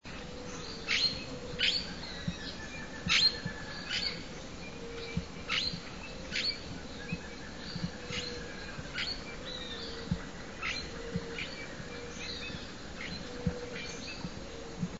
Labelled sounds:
Blue-headed Parrot (Pionus menstruus)
- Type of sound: song
- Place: river near Trinidad, Bolivia
- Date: 2000-10-07